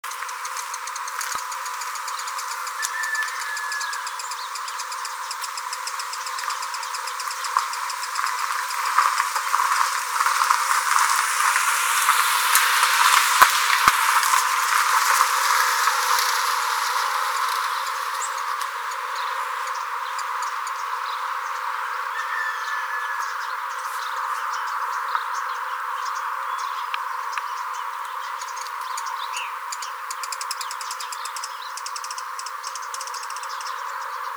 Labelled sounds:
Violet-crowned Hummingbird (Leucolia violiceps)
- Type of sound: flight call
- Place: Morelia, Morelia, Michoacán, Mexico
- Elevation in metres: 1900
- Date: 2018-12-29 10:30
- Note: Amazilia violiceps Grabado en su ambiente natural donde hay paso de vehículos, mientras se alimentaba del néctar de unas florecillas blancas tipo campana (se desconoce el nombre del árbol). A una distancia de 2.5 metros aproximadamente. Se realizó un filtrado a 500 hz y se amplificó por un factor de 4. Se alcanza a escuchar el ruido de un auto, así como el sonido de algunas otras aves a lo lejos